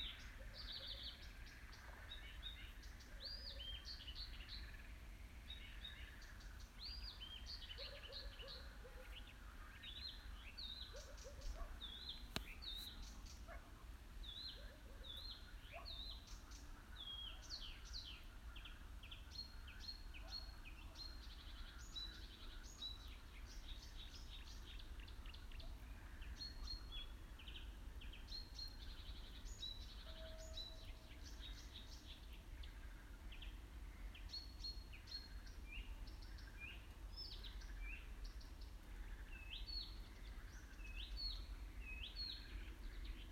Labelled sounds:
Blyth's Reed Warbler (Acrocephalus dumetorum)
- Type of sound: song